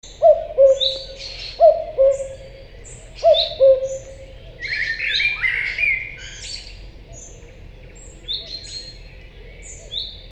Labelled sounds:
Common Cuckoo (Cuculus canorus)
- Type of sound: song
- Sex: male
- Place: Hummelstaviken, Trögden, Uppland, Sweden
- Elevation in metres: 0
- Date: 2023-06-03 04:45
- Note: SNR 42dB(ISO/ITU)